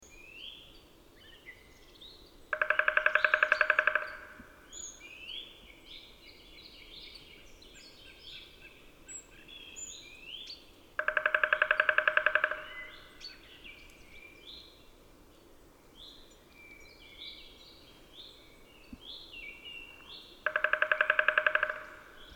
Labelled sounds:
Eurasian Three-toed Woodpecker (Picoides tridactylus)
- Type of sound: drumming
- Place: Nuuksion kansallispuisto (near Espoo), Helsinki, Uusimaa, Finland
- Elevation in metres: 90
- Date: 2012-05-13 05:00